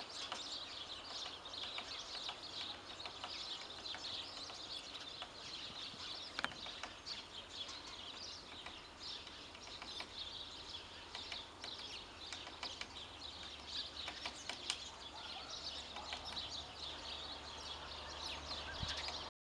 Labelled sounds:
Eurasian Tree Sparrow (Passer montanus)